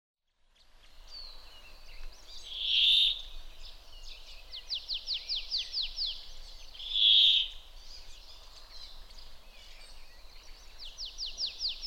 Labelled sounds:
Brambling (Fringilla montifringilla)
- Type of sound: song
- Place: Hoge Venen, Liége, Belgium
- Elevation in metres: 500
- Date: 2021-04-20 09:00